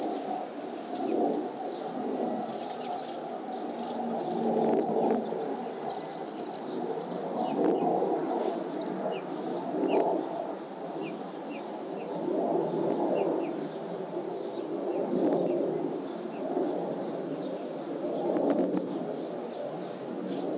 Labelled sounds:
Eurasian Bullfinch (Pyrrhula pyrrhula)
- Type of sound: flight call
- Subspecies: pileata
- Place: Knott End-on-Sea, Fylde, Lancashire, England, United Kingdom
- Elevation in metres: 0
- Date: 2018-04-18 11:18